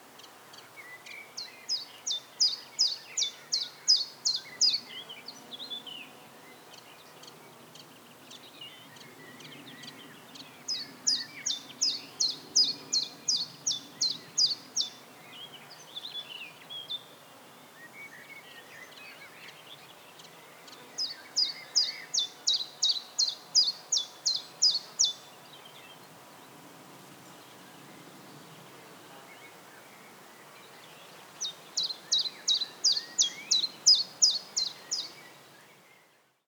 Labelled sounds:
Common Chiffchaff (Phylloscopus collybita)
- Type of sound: song